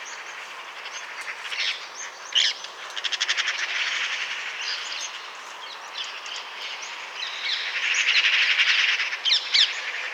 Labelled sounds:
Eurasian Magpie (Pica pica)